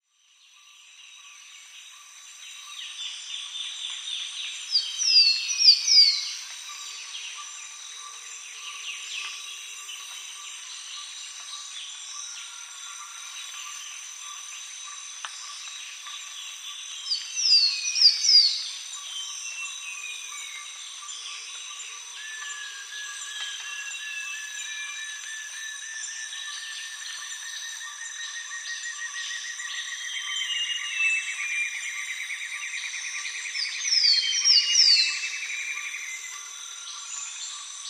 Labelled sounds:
Green Iora (Aegithina viridissima)
- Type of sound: song
- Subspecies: viridissima
- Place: Mersing (near Kahang), Johor, Malaysia
- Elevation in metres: 260
- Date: 2017-08-20 07:00